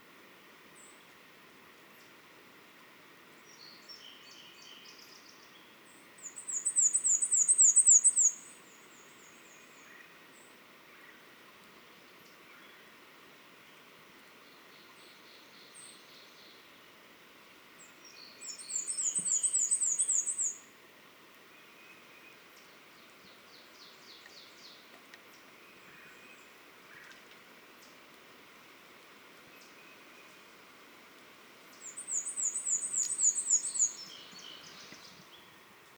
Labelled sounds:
Black-and-white Warbler (Mniotilta varia)
- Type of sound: song